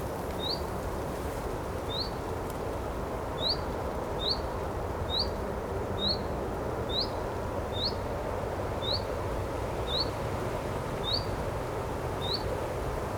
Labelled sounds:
Common Redstart (Phoenicurus phoenicurus)
- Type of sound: call